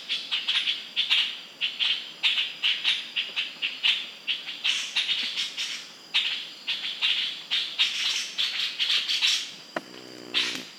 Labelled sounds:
Puff-throated Bulbul (Alophoixus pallidus)
- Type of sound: call